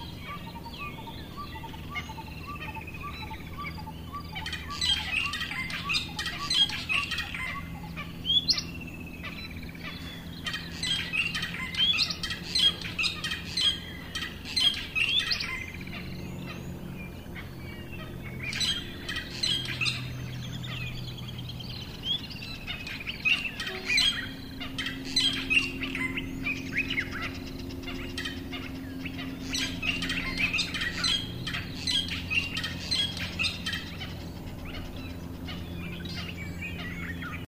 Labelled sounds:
Fork-tailed Drongo (Dicrurus adsimilis)
- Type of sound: call